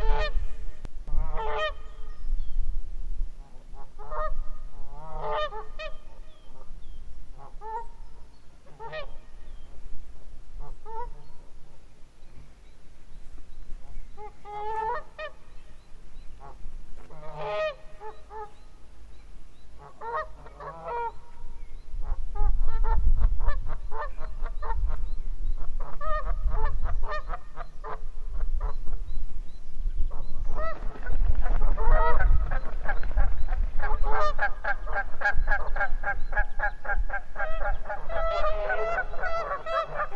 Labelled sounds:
Canada Goose (Branta canadensis)
- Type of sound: call